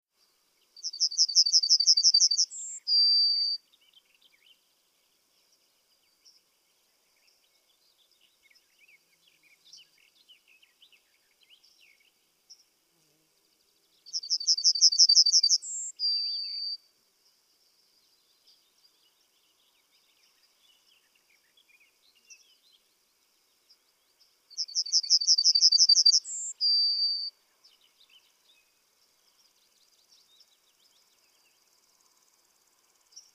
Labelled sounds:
Yellowhammer (Emberiza citrinella)
- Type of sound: song
- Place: Dyängsmossen, Tibro, Västergötland, Sweden
- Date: 2008-06-06